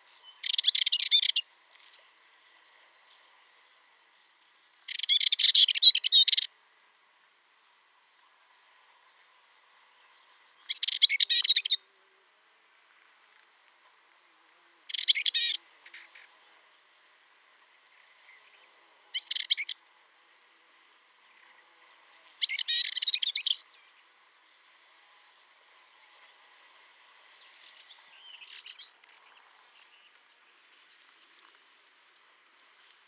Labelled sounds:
Dartford Warbler (Curruca undata)
- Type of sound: song